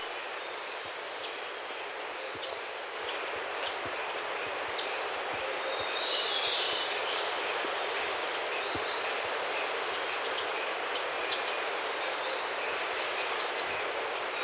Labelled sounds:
Sunda Warbler (Phylloscopus grammiceps)
- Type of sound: call, song
- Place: Gunung Gede National Park, Java, Indonesia
- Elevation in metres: 1580
- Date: 1996-04-06